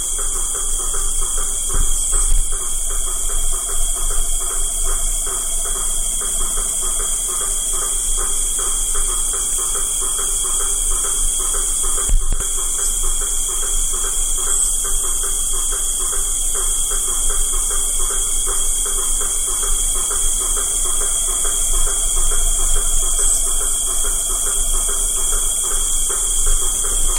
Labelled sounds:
Long-tufted Screech Owl (Megascops sanctaecatarinae)
- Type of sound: song
- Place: Estrada dos Imigrantes, Nova Veneza, Santa Catarina, Brazil
- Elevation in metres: 160
- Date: 2014-11-11 20:30